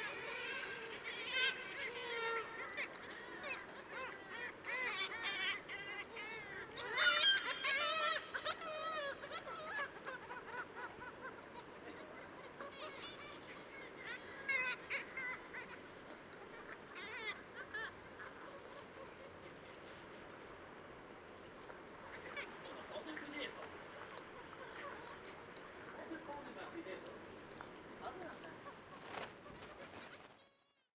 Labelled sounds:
Black-legged Kittiwake (Rissa tridactyla)
- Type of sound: call